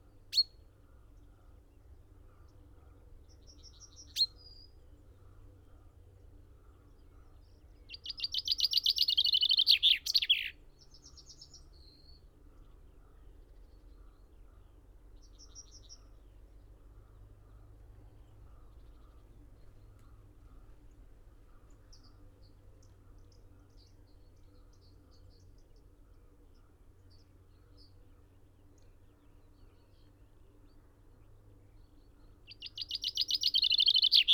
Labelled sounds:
Common Chaffinch (Fringilla coelebs)